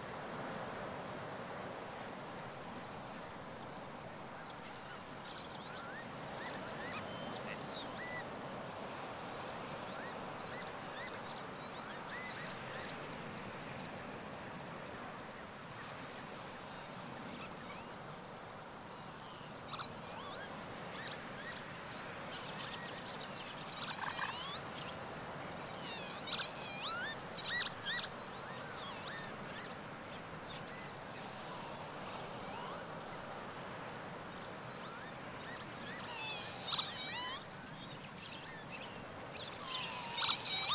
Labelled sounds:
Northern Lapwing (Vanellus vanellus)
- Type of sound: nocturnal flight call